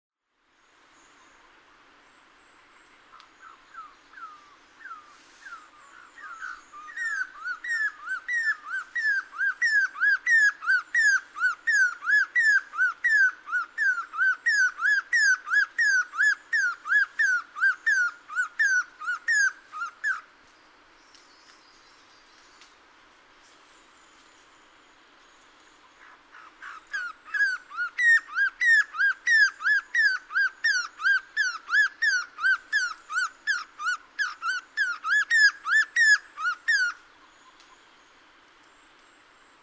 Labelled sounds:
Brown Mesite (Mesitornis unicolor)
- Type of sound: song
- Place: Ranomafana National Park, Fianarantsoa, Madagascar
- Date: 2012-10-22 07:00